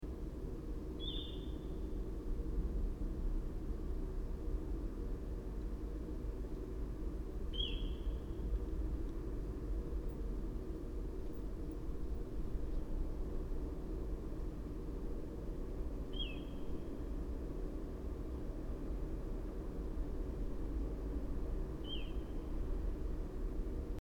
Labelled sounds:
Little Ringed Plover (Charadrius dubius)
- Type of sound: nocturnal flight call
- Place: Berlin, Germany
- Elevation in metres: 40
- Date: 2021-06-28 01:00